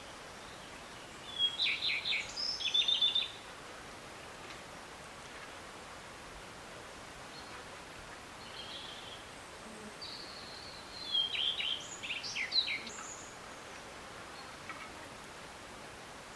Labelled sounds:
Common Redstart (Phoenicurus phoenicurus)
- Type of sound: song